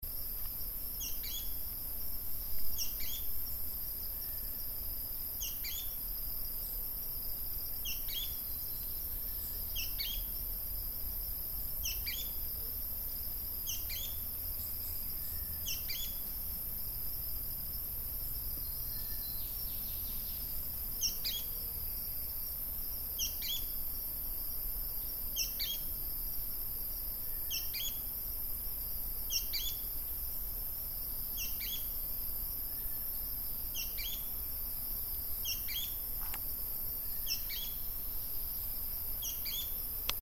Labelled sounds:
Sooty-fronted Spinetail (Synallaxis frontalis)
- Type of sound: song
- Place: Botucatu, São Paulo, Brazil
- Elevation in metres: 850
- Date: 2017-02-25 12:30